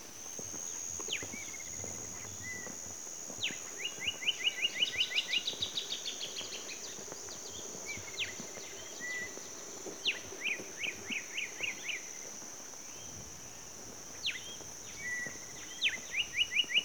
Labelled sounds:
Black-striped Sparrow (Arremonops conirostris)
- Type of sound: song
- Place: San Hilario (near El Ramonal), Petit, Falcón, Venezuela
- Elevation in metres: 850
- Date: 2023-12-28 07:00